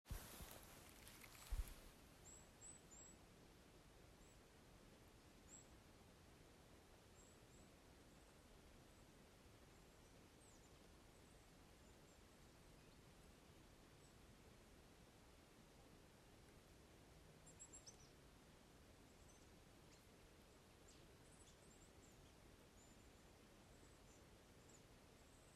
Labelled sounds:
Goldcrest (Regulus regulus)